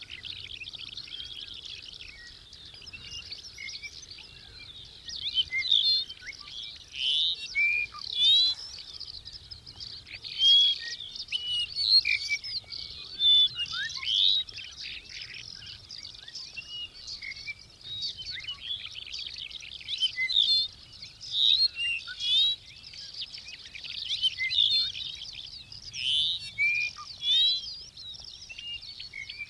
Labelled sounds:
Dupont's Lark (Chersophilus duponti)
- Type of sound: song